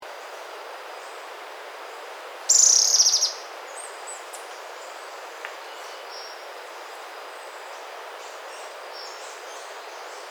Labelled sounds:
Ecuadorian Tyrannulet (Phylloscartes gualaquizae)
- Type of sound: song
- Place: Cascada de San Rafael, Napo, Ecuador
- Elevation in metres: 1200
- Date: 2008-01-10 10:40